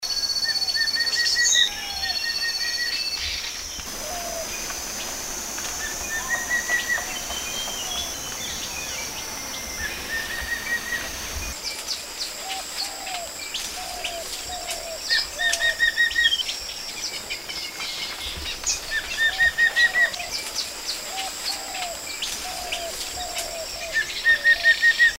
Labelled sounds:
Buff-chested Babbler (Cyanoderma ambiguum)
- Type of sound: call, song
- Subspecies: ambiguum
- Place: Tea plantation, Golaghat, Assam, India
- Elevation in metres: 80
- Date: 2012-12-25 10:30